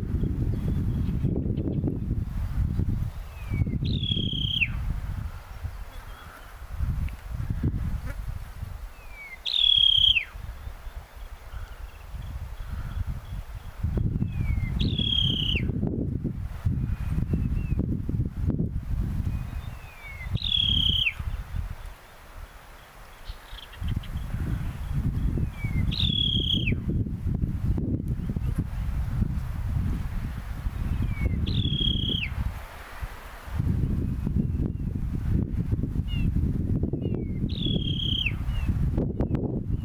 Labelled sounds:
African Rock Pipit (Anthus crenatus)
- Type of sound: song